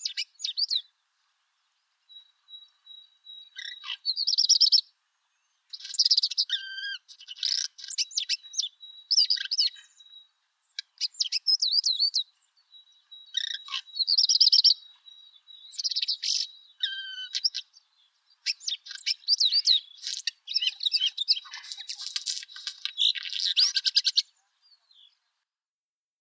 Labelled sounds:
Black Redstart (Phoenicurus ochruros)
- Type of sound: song